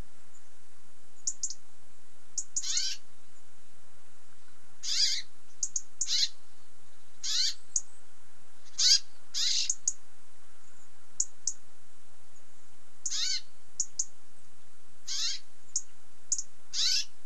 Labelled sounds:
Brambling (Fringilla montifringilla)
- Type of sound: call